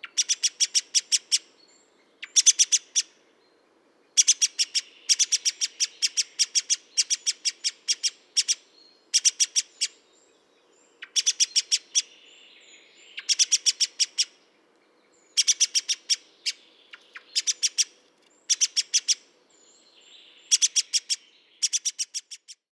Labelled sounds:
Song Thrush (Turdus philomelos)
- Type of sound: alarm call